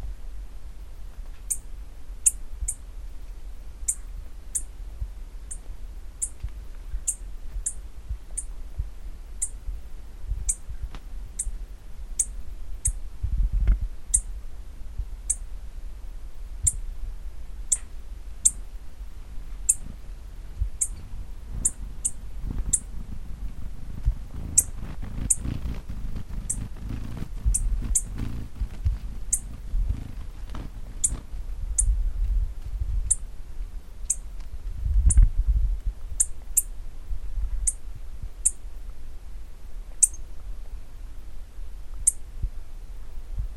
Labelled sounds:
Rufous-browed Hemispingus (Poospiza rufosuperciliaris)
- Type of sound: call